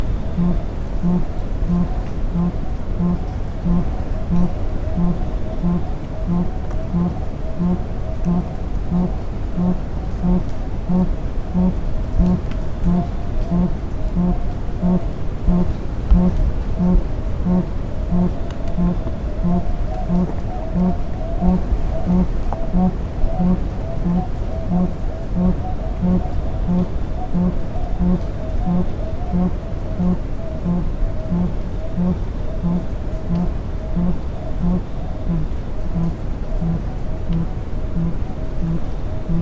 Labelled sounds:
Japanese Scops Owl (Otus semitorques)
- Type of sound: call
- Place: Miyake-jima, lakeside, Japan
- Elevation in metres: 0
- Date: 2018-04-19 19:30
- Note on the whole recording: Heard around the lake, try this sound later in Tobishima around the 13/05/18 and see a bird after playback of this sound. There is northern boobook in the back ground. Amplified 20db